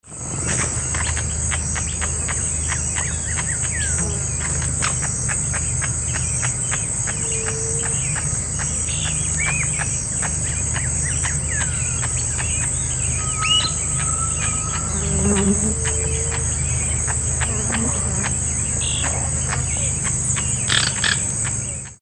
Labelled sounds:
Lesser Hornero (Furnarius minor)
- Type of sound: alarm call
- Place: Orellana: river island at Añangu, Ecuador
- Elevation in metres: 220
- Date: 1995-12-14 11:55